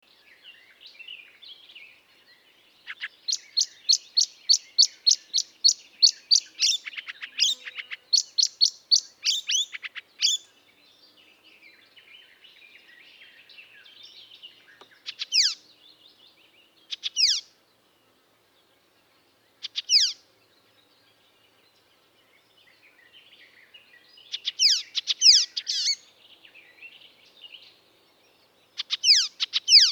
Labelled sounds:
Icterine Warbler (Hippolais icterina)
- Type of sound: song
- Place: Kråks skjutfält, Karlsborg, Västergötland, Sweden
- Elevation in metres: 100
- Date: 2013-06-09 07:38
- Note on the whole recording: Slightly different song